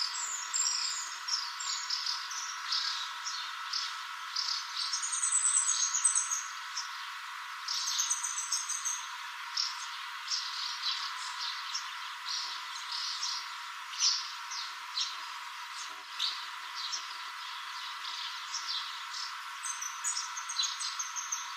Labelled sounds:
Little Swift (Apus affinis)
- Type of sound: flight call